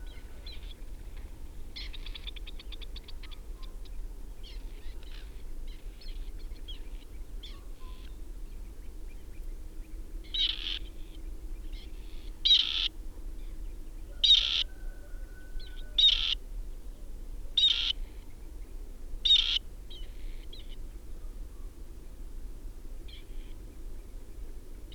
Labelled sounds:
Grey Partridge (Perdix perdix)